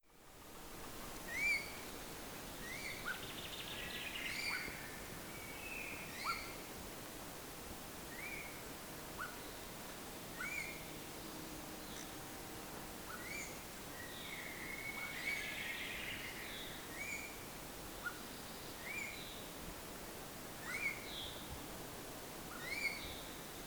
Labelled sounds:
Azores Bullfinch (Pyrrhula murina)
- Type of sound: call
- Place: Azores, Portugal
- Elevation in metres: 600
- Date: 2015-07-05 14:00